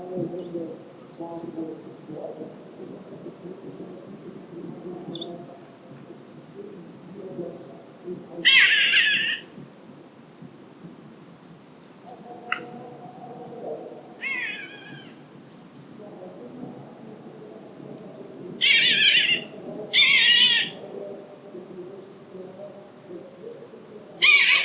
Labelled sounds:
Common Buzzard (Buteo buteo)
- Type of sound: begging call